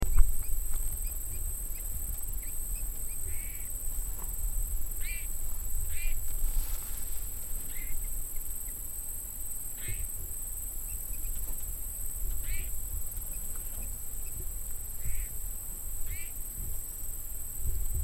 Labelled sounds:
Sharp-tailed Grass Tyrant (Culicivora caudacuta)
- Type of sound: song
- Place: Reserva Natural Rincón de Santa María. Ituzaingó, Corrientes, Argentina
- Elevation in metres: 90
- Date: 2012-03-11 16:30
- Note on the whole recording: Observado en pastizal con predominio de Andropogon lateralis